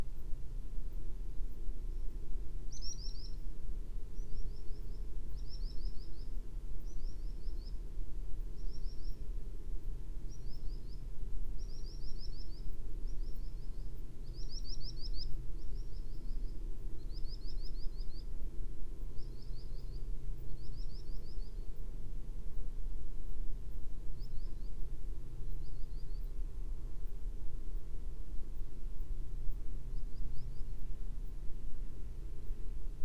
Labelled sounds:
Common Sandpiper (Actitis hypoleucos)
- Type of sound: nocturnal flight call
- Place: Minnertsga, Waadhoeke, Friesland, Netherlands
- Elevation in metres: 0
- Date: 2023-08-19 03:30